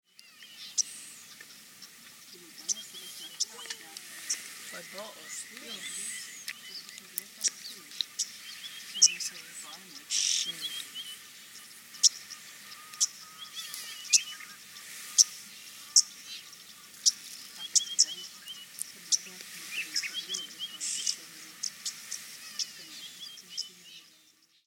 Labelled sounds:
Red-billed Oxpecker (Buphagus erythrorynchus)
- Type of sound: flight call
- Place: Mjejane Private Game Reserve, Hectorspruit, Mpumalanga, South Africa
- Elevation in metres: 220
- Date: 2016-06-16 08:00
- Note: A single bird flying slowly overhead, about 20 m up. People talking softly in the background